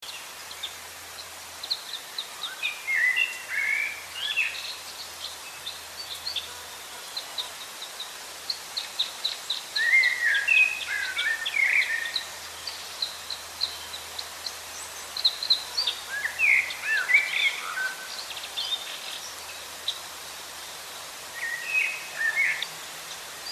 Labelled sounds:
Red Crossbill (Loxia curvirostra)
- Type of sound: call, song
- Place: Königstuhl Heidelberg, Germany
- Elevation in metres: 550
- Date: 2019-05-24 13:33
- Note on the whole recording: Audacity